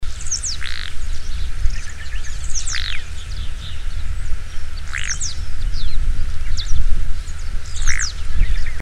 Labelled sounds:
Croaking Ground Dove (Columbina cruziana)
- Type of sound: call, song
- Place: Pucusana, Lima Region, Peru
- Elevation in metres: 10
- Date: 2011-01-11 10:30